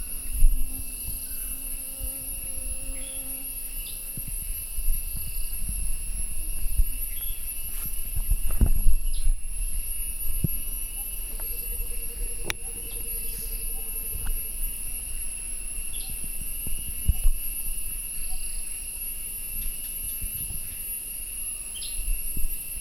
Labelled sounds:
Philippine Leaf Warbler (Phylloscopus olivaceus)
- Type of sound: call